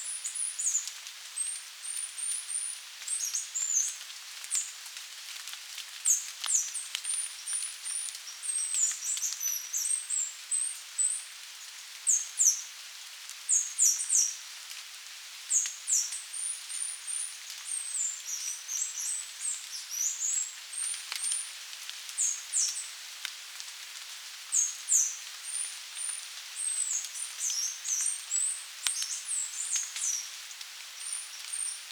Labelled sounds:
Olive Finch (Arremon castaneiceps)
- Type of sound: song